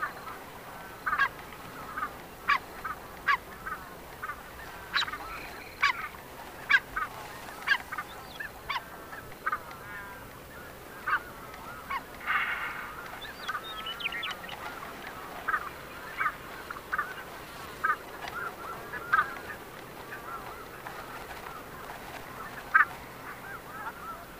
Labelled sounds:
Ross's Goose (Anser rossii)
- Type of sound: call